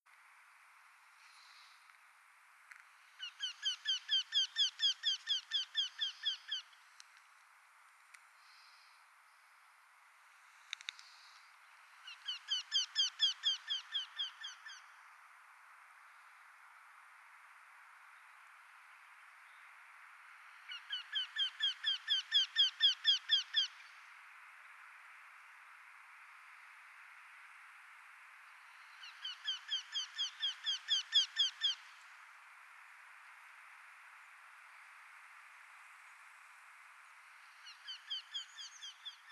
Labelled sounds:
Eurasian Wryneck (Jynx torquilla)
- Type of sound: song
- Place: Deelen, Ede, Gelderland, Netherlands
- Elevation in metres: 80
- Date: 2016-05-03 16:07